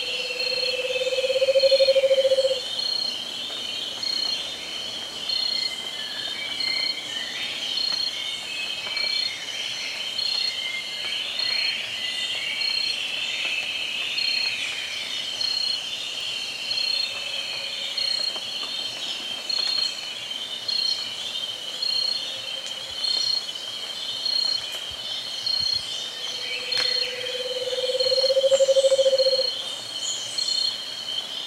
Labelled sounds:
Scaled Antpitta (Grallaria guatimalensis)
- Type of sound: song